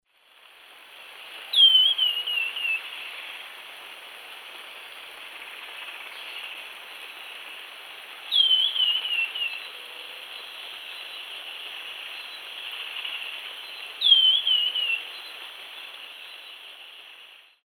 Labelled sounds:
Cinnamon Becard (Pachyramphus cinnamomeus)
- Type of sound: song at dawn
- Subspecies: cinnamomeus
- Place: Esmeraldas: Playa de Oro, village and vicinity, Río Santiago, Ecuador
- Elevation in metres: 60
- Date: 1997-06-08